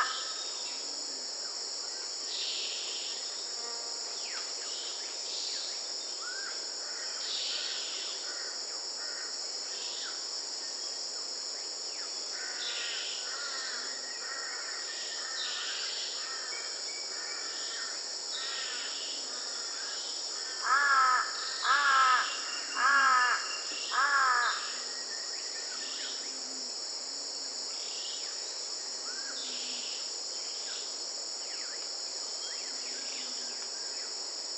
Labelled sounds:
Large-billed Crow (Corvus macrorhynchos)
- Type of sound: call